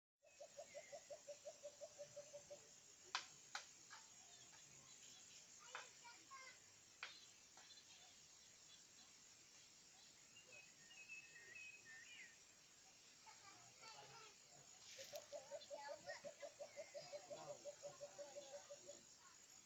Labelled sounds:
Philippine Coucal (Centropus viridis)
- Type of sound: call
- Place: Cabadbaran City, Agusan Del Norte, Caraga, Philippines
- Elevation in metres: 400
- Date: 2017-05-27 16:00